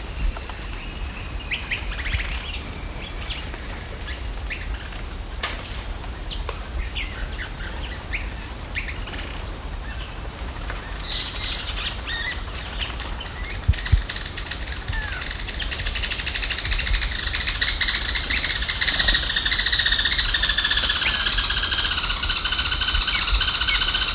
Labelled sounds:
Brown-rumped Foliage-gleaner (Automolus melanopezus)
- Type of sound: song